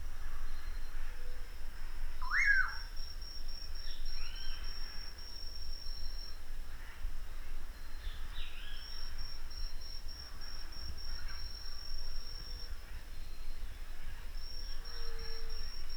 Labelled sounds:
Pauraque (Nyctidromus albicollis)
- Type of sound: song
- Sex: male
- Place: Barba Azul Nature Reserve, Beni, Bolivia
- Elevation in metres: 160
- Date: 2015-07-20 06:23
- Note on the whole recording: In forest island with open understory at Biological Station